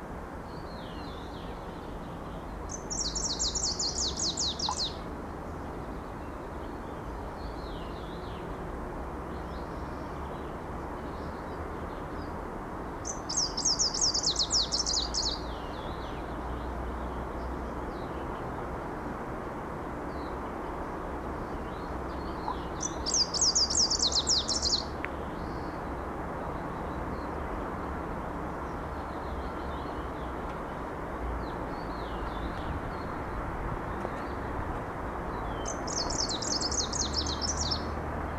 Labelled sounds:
Greenish Warbler (Phylloscopus trochiloides)
- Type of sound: song